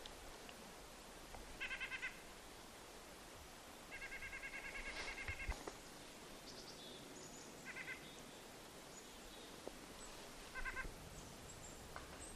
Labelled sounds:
White-breasted Nuthatch (Sitta carolinensis)
- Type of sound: call, song
- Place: Quebec, Communauté-Urbaine-de-Québec, Quebec, Canada
- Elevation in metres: 120
- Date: 2014-02-10 10:00